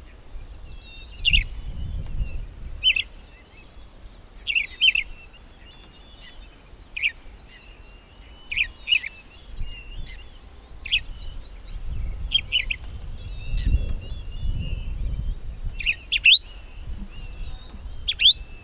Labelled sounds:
Eastern Clapper Lark (Mirafra fasciolata)
- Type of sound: call